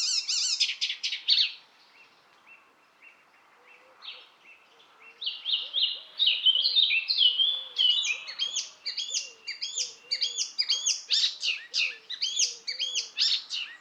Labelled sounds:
Icterine Warbler (Hippolais icterina)
- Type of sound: song